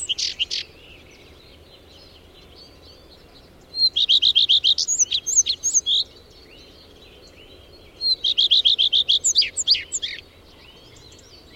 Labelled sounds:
Common Redstart (Phoenicurus phoenicurus)
- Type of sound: song